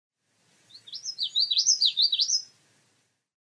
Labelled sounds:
Common Yellowthroat (Geothlypis trichas)
- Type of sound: song
- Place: Wellfleet Bay, Cape Cod, MA, United States
- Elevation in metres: 0
- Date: 2010-07-25 13:00